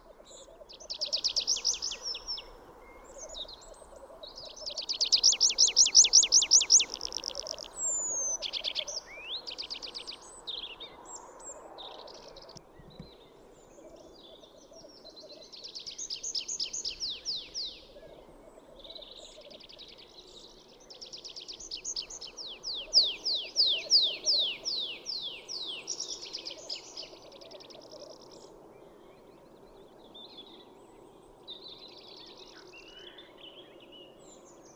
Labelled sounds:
Tree Pipit (Anthus trivialis)
- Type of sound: song
- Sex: male
- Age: adult
- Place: Taglamyrens NR, Kronobergs län, Sweden
- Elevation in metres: 180
- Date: 2021-05-02 07:00